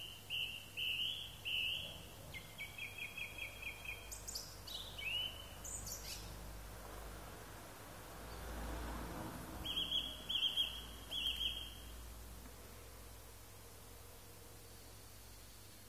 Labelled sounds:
Song Thrush (Turdus philomelos)
- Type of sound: song